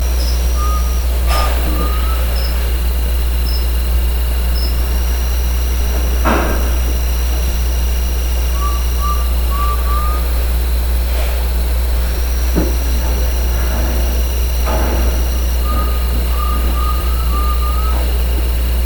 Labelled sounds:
Undulated Tinamou (Crypturellus undulatus)
- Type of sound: song
- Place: Panga Research Station, Minas Gerais, Brazil
- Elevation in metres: 700
- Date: 2011-05-16 18:00
- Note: heard at dusk and dawn